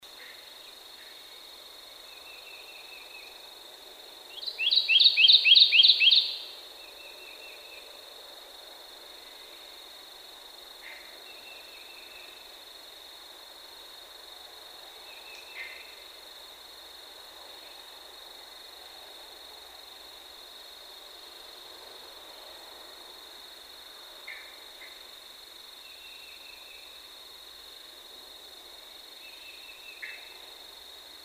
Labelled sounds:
Kentucky Warbler (Geothlypis formosa)
- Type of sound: song
- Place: Glassboro, NJ, United States
- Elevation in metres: 40
- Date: 2014-06-28 06:39